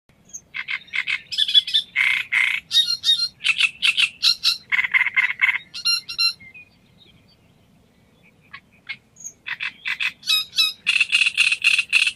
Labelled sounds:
Great Reed Warbler (Acrocephalus arundinaceus)
- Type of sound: song
- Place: Oder-Spree (near Spreenhagen), Brandenburg, Germany
- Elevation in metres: 40
- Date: 2016-07-03 04:35